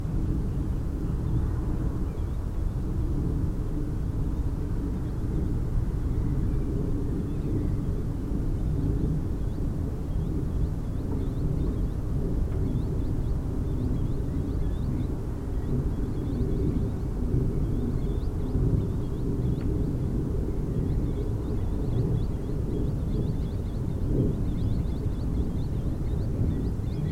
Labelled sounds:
Green Sandpiper (Tringa ochropus)
- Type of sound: nocturnal flight call
- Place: Fléron, Liège, Wallonie, Belgium
- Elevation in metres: 200
- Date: 2022-07-04 04:18
- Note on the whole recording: Migrating birds